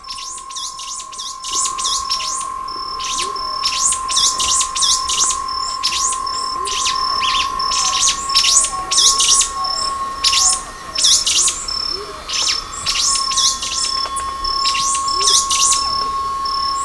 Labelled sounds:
Silver-beaked Tanager (Ramphocelus carbo)
- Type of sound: song
- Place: Noel Kempff Mercado National Park, Lago Caiman, Bolivia
- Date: 2002-12-10 05:16
- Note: Certainty: 99%. Perch height 4 m. Distance to mike: 15 m. dawn song. Habitat: Evergreen lowland forest, Seasonally flooded forest, Cocha side: marshy areas fringing ox-bow lakes. Ref: NKM14B122